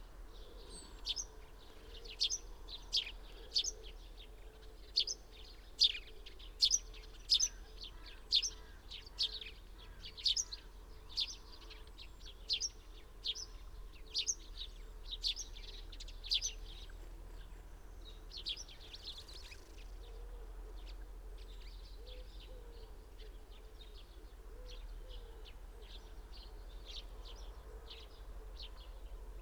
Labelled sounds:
Eurasian Tree Sparrow (Passer montanus)
- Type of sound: call
- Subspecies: montanus
- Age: adult
- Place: Ryedale District (near West Lutton), North Yorkshire, England, United Kingdom
- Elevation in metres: 100
- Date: 2022-01-23 08:37
- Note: Tree sparrow call ... not edited ... background noise